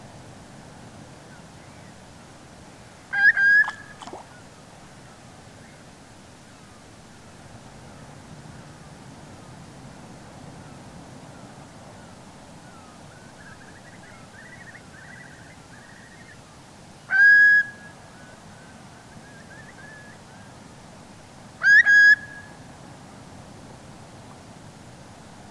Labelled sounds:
Eurasian Curlew (Numenius arquata)
- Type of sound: nocturnal flight call
- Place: Ireland (near Ballyvoge), Cork, County Cork, Ireland
- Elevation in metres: 50
- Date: 2021-08-15 02:00